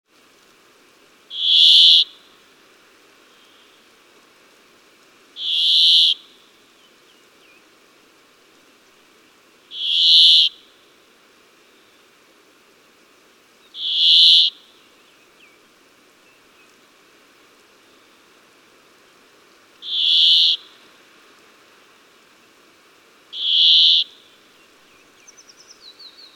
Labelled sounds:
Brambling (Fringilla montifringilla)
- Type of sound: song
- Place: Soppero, Lappland, Sweden
- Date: 2010-06-20 13:07